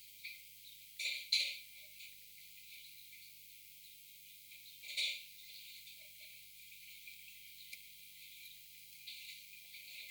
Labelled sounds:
Cyprian Plump Bush-cricket (Isophya mavromoustakisi)
- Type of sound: calling song